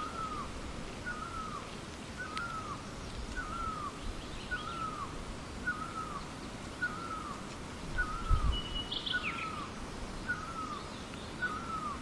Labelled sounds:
Great Barbet (Psilopogon virens)